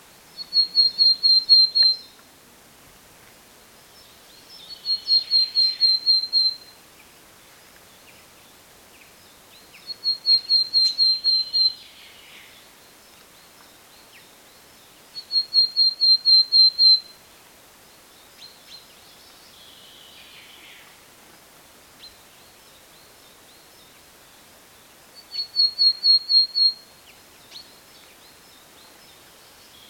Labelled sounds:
Willow Tit (Poecile montanus)
- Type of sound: song